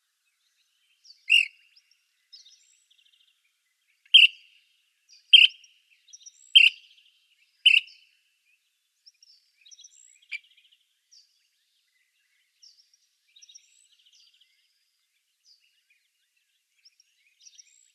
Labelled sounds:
Ash-throated Flycatcher (Myiarchus cinerascens)
- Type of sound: call